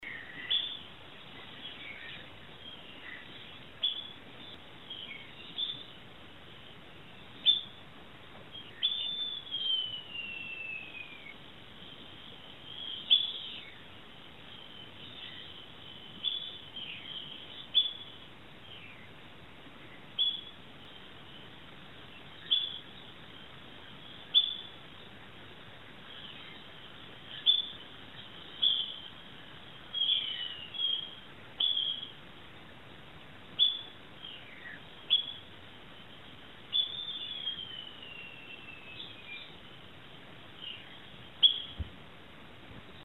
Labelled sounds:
Great Curassow (Crax rubra)
- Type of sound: alarm call, call
- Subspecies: rubra
- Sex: female, male
- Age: adult
- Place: Cerro Vistamares, Chagres NP, Panama
- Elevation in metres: 750
- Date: 2021-02-17 11:30
- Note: A pair disturbed from trail in very humid forest. Male flew to horizontal vine some 5 m up, female stayed on ground and out of sight. Frequent frog-like (alarm?) calls given by both indivuals. High-pitched whistles at 8 and 37 seconds given by male. Unfortunately had to record with mobile phone, so sub-standard quality